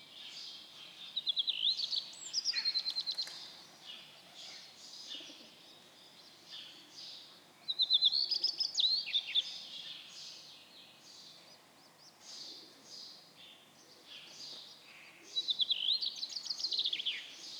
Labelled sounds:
Common Redstart (Phoenicurus phoenicurus)